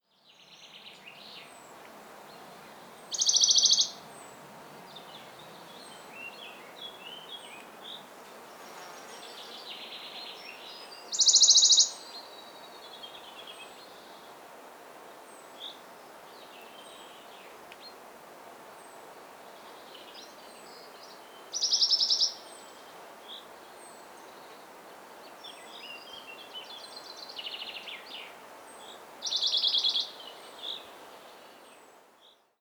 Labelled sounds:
Western Bonelli's Warbler (Phylloscopus bonelli)
- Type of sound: call
- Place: Saint-Vallier-de-Thiey, Alpes-Maritimes, Provence-Alpes-Côte d'Azur, France
- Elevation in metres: 1100
- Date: 2015-05-09 15:00